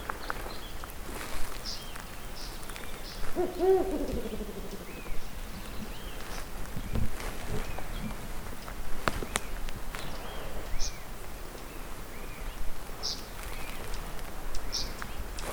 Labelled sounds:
Lesser Horned Owl (Bubo magellanicus)
- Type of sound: song